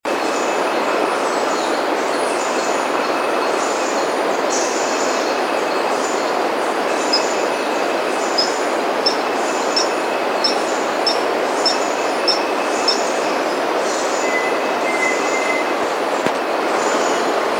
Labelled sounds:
White-bellied Antpitta (Grallaria hypoleuca)
- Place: PNN Picachos, río Pato cuenca alta, Colombia
- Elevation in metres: 1300
- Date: 1997-11-01